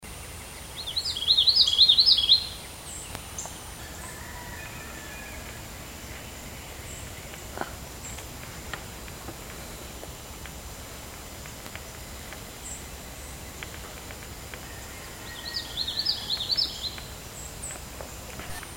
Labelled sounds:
Common Yellowthroat (Geothlypis trichas)
- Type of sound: song
- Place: Big Creek Trail - Forsyth, Georgia, United States
- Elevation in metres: 300
- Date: 2011-04-20 09:00